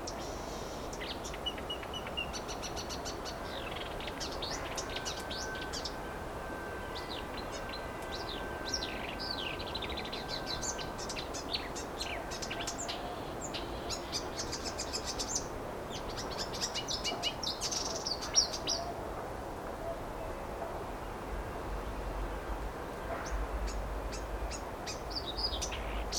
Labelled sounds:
Marsh Warbler (Acrocephalus palustris)
- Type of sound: song